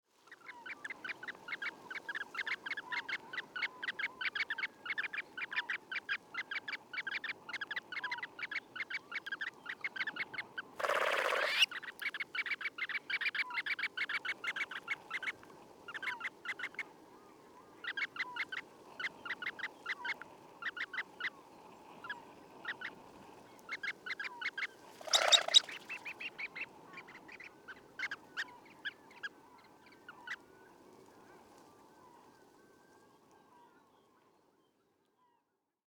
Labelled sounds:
Red Phalarope (Phalaropus fulicarius)
- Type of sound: song
- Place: Barrow, North Slope Borough, Alaska, United States
- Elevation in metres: 0
- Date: 2017-06-14 22:20